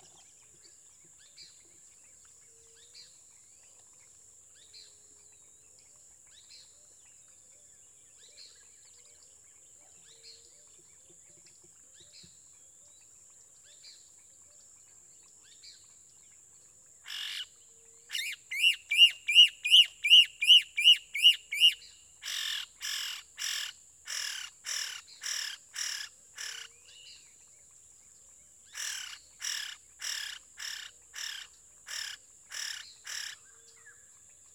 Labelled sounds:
Black-capped Donacobius (Donacobius atricapilla)